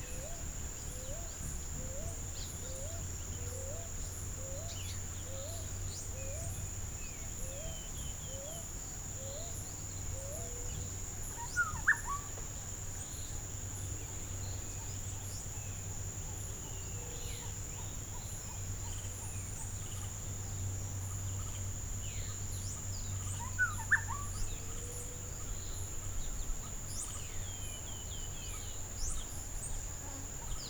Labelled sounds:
Black-bellied Wren (Pheugopedius fasciatoventris)
- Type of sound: song